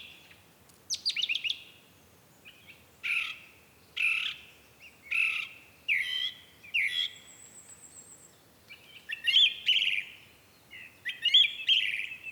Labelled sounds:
Song Thrush (Turdus philomelos)
- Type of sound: song